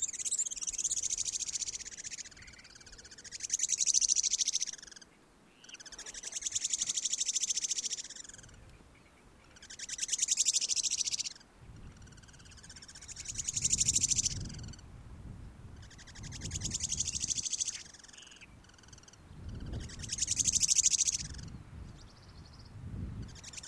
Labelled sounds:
Sharp-billed Canastero (Asthenes pyrrholeuca)
- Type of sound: song